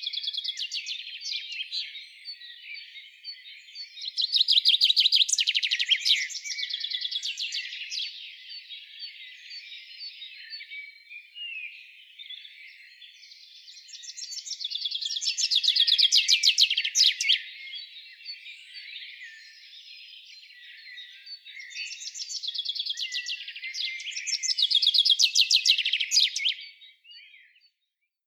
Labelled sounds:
Common Chaffinch (Fringilla coelebs)
- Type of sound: song